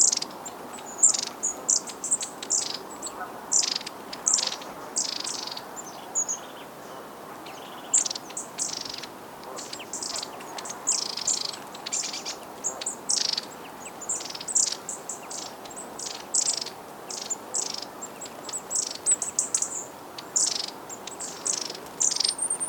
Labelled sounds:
Long-tailed Tit (Aegithalos caudatus)
- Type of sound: call